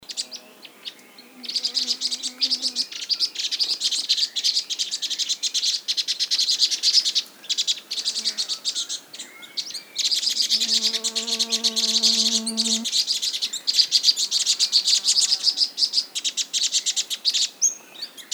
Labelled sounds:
Vinous-throated Parrotbill (Sinosuthora webbiana)
- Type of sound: call
- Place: near Dongzhai Nature Reserve, Henan Province, China
- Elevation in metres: 120
- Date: 2014-06-17 06:08